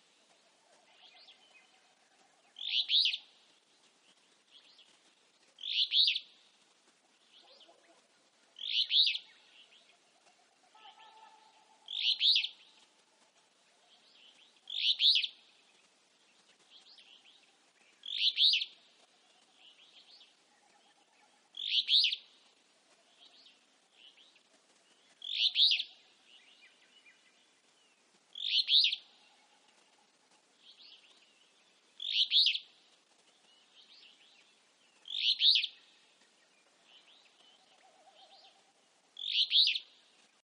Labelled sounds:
Alder Flycatcher (Empidonax alnorum)